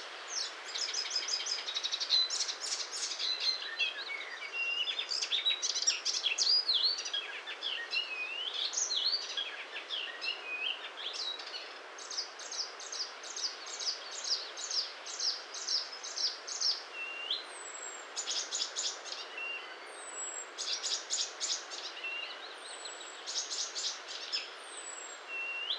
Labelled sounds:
Icterine Warbler (Hippolais icterina)
- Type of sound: song